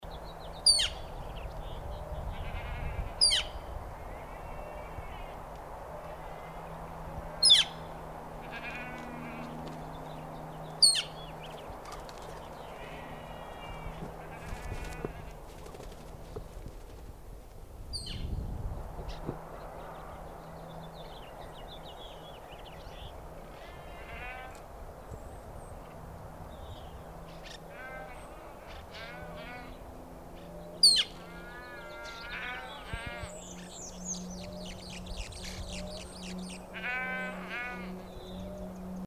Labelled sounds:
Gilded Flicker (Colaptes chrysoides)
- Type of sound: call
- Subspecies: brunnescens
- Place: El Rosario, Baja California, Mexico
- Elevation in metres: 100
- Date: 2006-05-07
- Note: same individuals